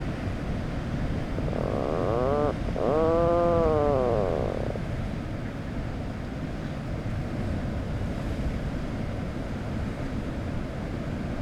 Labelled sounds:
Atlantic Puffin (Fratercula arctica)
- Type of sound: call
- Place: Marloes and St. Brides, Pembrokeshire, Wales, United Kingdom
- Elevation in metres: 20
- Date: 2016-05-19 18:28
- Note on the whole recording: Puffin call ... not filtered ... parabolic ... bird calling from burrow ... background noise ... only one call despite the length of the track